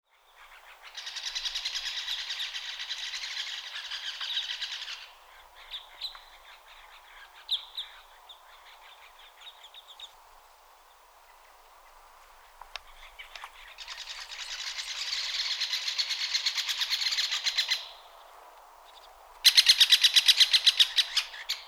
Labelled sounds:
Great Spotted Woodpecker (Dendrocopos major)
- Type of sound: aggression call, call
- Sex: female, male
- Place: Gmina Lipowiec Kościelny (near Cegielnia Lewicka), mławski, mazowieckie, Poland
- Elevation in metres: 150
- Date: 2017-01-22 09:30
- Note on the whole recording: Recordings (XC351729, XC351730, XC351731, XC352238, XC352369, XC352430, XC352433,XC352434, XC352436, XC352438, XC352439, XC354837, XC354838, XC354839, XC354840, XC354841, XC354842, XC354843) made in the winter territory of Great Spotted Woodpecker pair. Centre of the territory is a group of eight poplars in a coniferous forest (pine and larch) with addition of birches and willows. In poplars two hollows can be found. One male and two-three femals are observed in the territory. One of the females is a territorial female, she is accepted by the male (drumming and defending territory together). Chase of two females. Since 0:23.3 male’s call ‘kik’